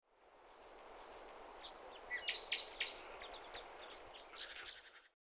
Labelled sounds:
Red Crossbill (Loxia curvirostra)
- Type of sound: call
- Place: Gmina Lipowiec Kościelny, Mława County, Masovian Voivodeship, Poland
- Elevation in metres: 160
- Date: 2014-02-12 09:30